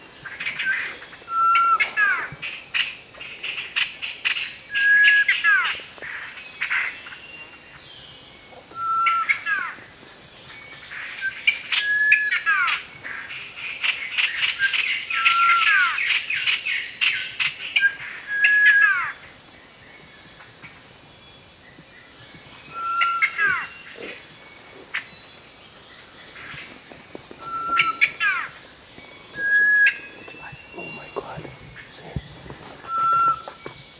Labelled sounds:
Brown Illadopsis (Illadopsis fulvescens)
- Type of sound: song
- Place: Kakamega Forest Reserve, Kenya
- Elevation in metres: 1600
- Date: 2023-06-05 07:00